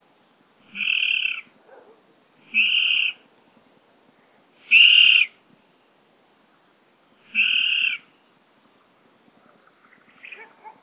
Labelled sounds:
Brown-cheeked Rail (Rallus indicus)
- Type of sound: call
- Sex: female
- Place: Bereiven Monastery, Mongolia
- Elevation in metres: 1324
- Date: 2010-07-25 14:20